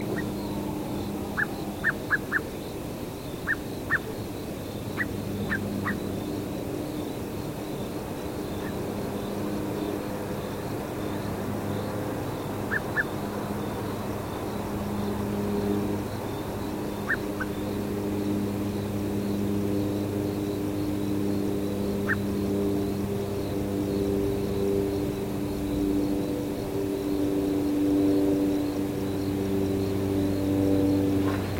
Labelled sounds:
Common Poorwill (Phalaenoptilus nuttallii)
- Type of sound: call
- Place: East Loma Alta Drive, Altadena, Los Angeles County, California, United States
- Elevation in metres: 460
- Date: 2015-11-06 18:52